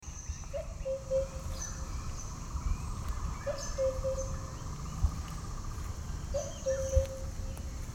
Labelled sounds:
Sunda Cuckoo (Cuculus lepidus)
- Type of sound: song
- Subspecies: lepidus
- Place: Bali Botanical Gardens, Candikuning, Bali, Indonesia
- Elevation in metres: 1300
- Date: 2017-03-19 09:00